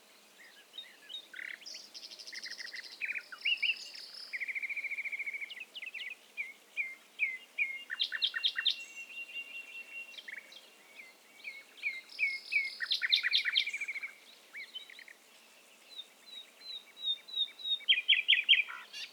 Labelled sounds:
Common Nightingale (Luscinia megarhynchos)
- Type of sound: song